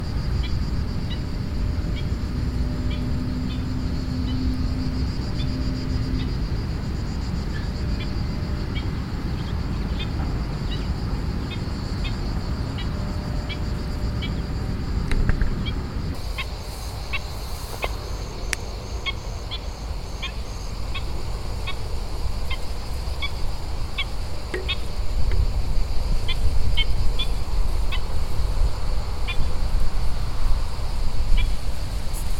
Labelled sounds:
Black-winged Stilt (Himantopus himantopus)
- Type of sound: call
- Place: El Tarragonès (near Vila-seca), Tarragona, Catalunya, Spain
- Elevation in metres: 30
- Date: 2020-07-24 09:00
- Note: +dB and shorthened some intervals between vocalizations; 24 degrees C. Partly cloudy; background noise from a nearby factory; specimen in the pond